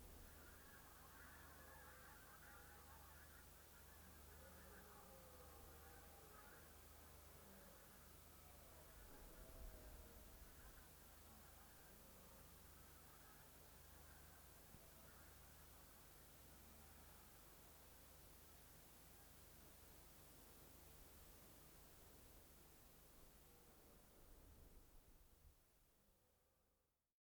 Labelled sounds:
Pink-footed Goose (Anser brachyrhynchus)
- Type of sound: nocturnal flight call